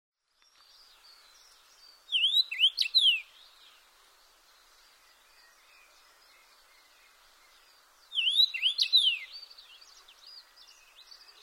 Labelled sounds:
Common Rosefinch (Carpodacus erythrinus)
- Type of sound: song
- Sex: male
- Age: adult
- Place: Stepantsminda - south east side, Georgia
- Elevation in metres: 1800
- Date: 2022-05-13 14:30